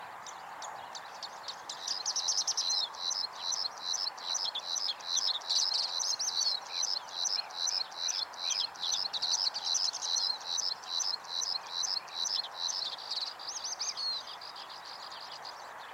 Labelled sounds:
Graceful Prinia (Prinia gracilis)
- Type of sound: song
- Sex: male
- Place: Salalah, Dhofar Governorate, Oman
- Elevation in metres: 20
- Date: 2023-11-04 15:00
- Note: +6dB, due to traffic noise 1000Hz, -6dB